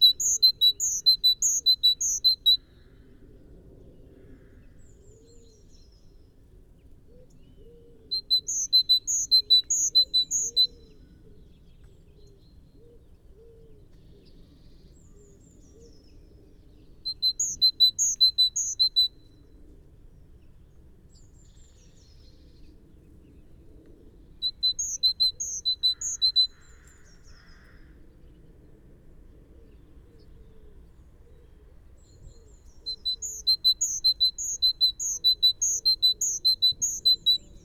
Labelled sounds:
Great Tit (Parus major)
- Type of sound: call